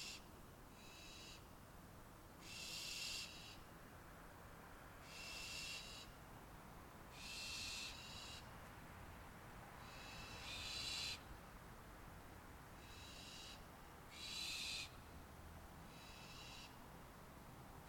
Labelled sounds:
Western Barn Owl (Tyto alba)